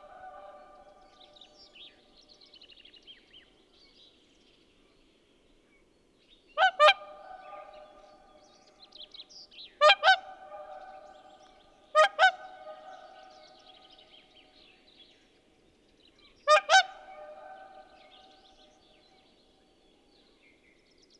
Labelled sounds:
Whooper Swan (Cygnus cygnus)
- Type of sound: alarm call